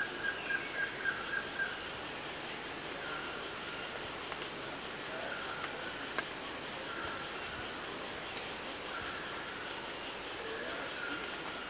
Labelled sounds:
Band-tailed Barbthroat (Threnetes ruckeri)
- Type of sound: song